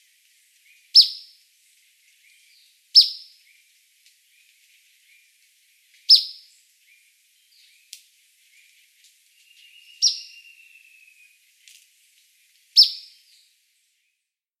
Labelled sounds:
Ornate Flycatcher (Myiotriccus ornatus)
- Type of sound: call
- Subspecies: phoenicurus
- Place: Copalinga Lodge (Zamora - Zamora Chinchipe), Ecuador
- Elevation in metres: 950
- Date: 2014-12-29 08:00